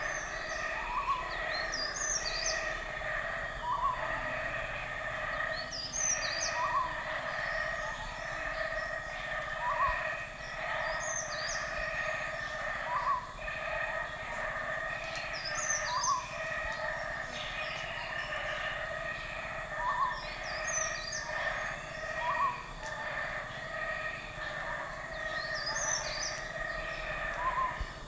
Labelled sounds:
Rote Leaf Warbler (Phylloscopus rotiensis)
- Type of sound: song
- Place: Daurendale, Roti Island, Indonesia
- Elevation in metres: 30
- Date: 2014-04-01 06:05